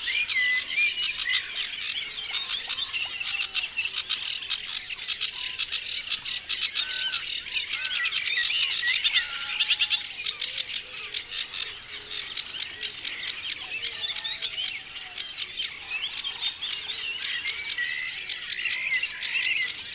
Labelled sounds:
Sedge Warbler (Acrocephalus schoenobaenus)